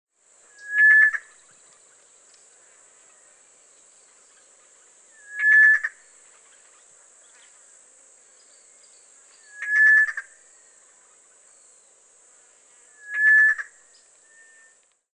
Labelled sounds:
Swamp Boubou (Laniarius bicolor)